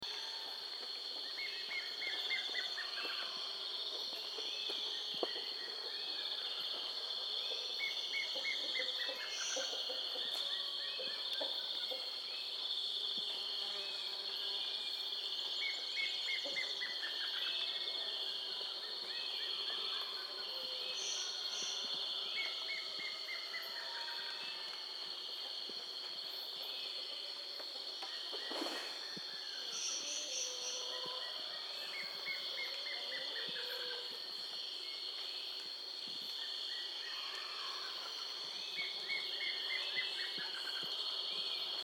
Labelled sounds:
Plain Antvireo (Dysithamnus mentalis)
- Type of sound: song
- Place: Plataforma, San Martin, Peru
- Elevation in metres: 1600
- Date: 2013-09-21 05:30
- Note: Dawn. High-pass <300Hz, volume up